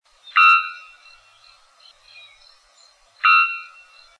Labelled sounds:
Three-wattled Bellbird (Procnias tricarunculatus)
- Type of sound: song
- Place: Monteverde, Provincia de Puntarenas, Costa Rica
- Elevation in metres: 800
- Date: 1987-06-21 08:30